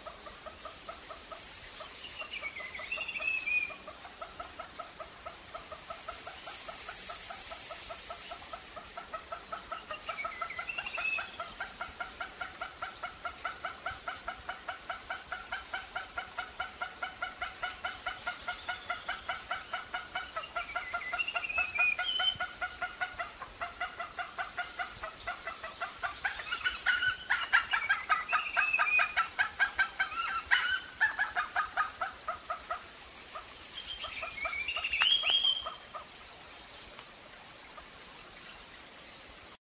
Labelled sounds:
Bearded Guan (Penelope barbata)
- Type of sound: alarm call